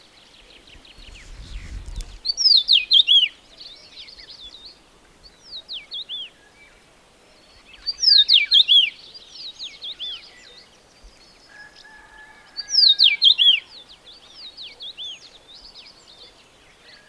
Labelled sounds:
Common Rosefinch (Carpodacus erythrinus)
- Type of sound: song
- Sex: male
- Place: Bielsk Podlaski (near Kaniuki), białostocki, podlaskie, Poland
- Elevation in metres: 120
- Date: 2015-06-18 07:30
- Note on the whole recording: Adult male - after 2 calendar year